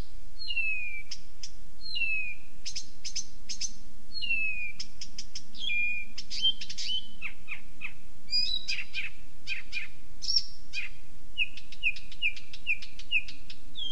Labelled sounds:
Blyth's Reed Warbler (Acrocephalus dumetorum)
- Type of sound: song